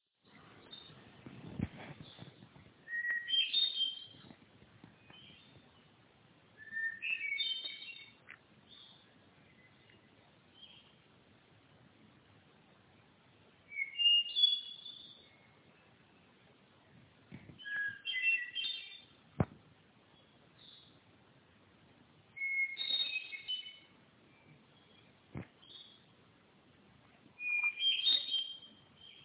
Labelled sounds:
Hermit Thrush (Catharus guttatus)
- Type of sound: song
- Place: Forestport, NY, United States
- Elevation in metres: 434
- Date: 2019-07-01 13:50
- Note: This recording was taken on my cell phone. It was only converted to mp3 format to upload. The bird was not seen. I've heard these birds before but not at my house. This was recorded at my camp which is approximately a quarter mile from the house (I own 60 acres). It is a fairly heavily wooded area. I'm not possitive if this is a song sound type or not